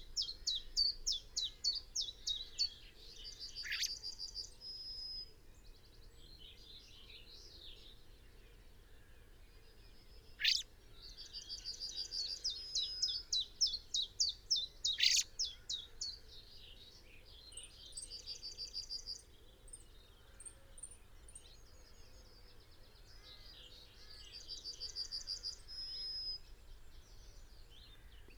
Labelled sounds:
Common Blackbird (Turdus merula)